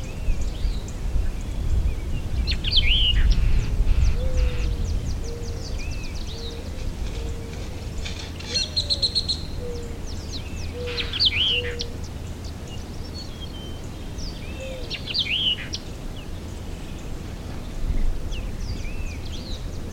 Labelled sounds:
White-eyed Vireo (Vireo griseus)
- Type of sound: song